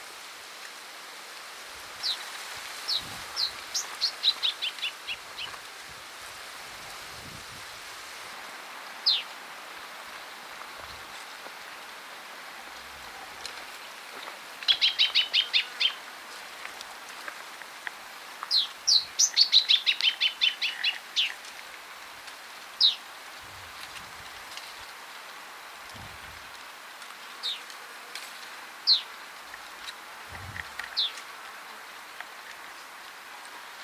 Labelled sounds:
Masked Yellowthroat (Geothlypis aequinoctialis)
- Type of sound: call, song, subsong
- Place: Puerto Suarez (near Arrien), Provincia de Germán Busch, Departamento de Santa Cruz, Bolivia
- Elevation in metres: 80
- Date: 2022-07-12 11:07